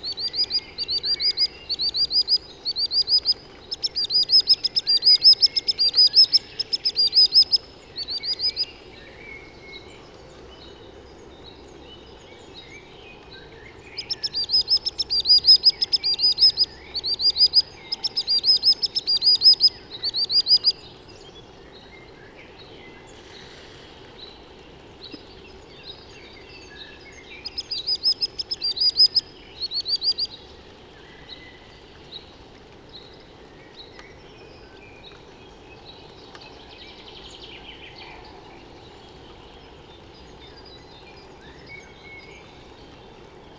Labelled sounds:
Common Sandpiper (Actitis hypoleucos)
- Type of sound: song